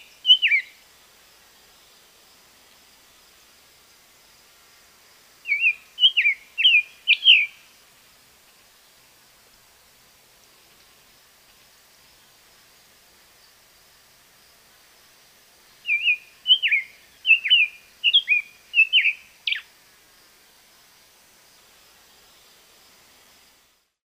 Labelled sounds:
Summer Tanager (Piranga rubra)
- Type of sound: song